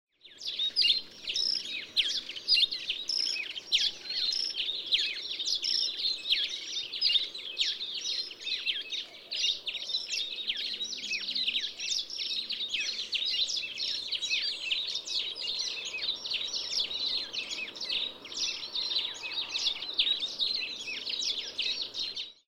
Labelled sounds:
Cape Sparrow (Passer melanurus)
- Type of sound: song
- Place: Calvinia, Northern Cape, South Africa
- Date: 2017-09-20 06:30